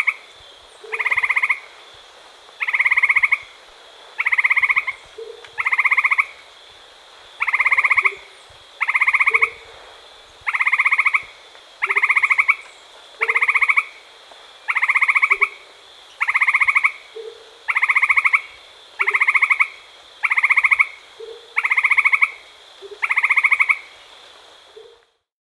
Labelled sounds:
White-crowned Tapaculo (Scytalopus atratus)
- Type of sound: song